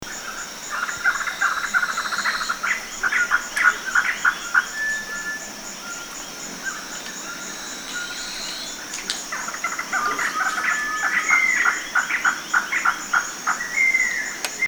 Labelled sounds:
Bananal Antbird (Cercomacra ferdinandi)
- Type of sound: song
- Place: Couto de Magalhães, Tocantins, Brazil
- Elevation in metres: 170
- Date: 2016-03-08 07:30